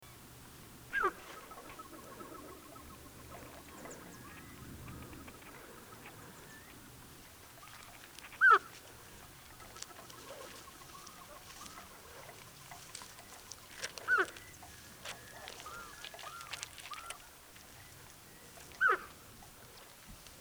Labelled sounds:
Gunnison Grouse (Centrocercus minimus)
- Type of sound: call
- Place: Gold Basin Creek, Gunnison Co., Colorado, United States
- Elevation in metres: 2600
- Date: 2014-07-29 07:00
- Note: calls from a mostly grown young bird separated from the flock in XC264176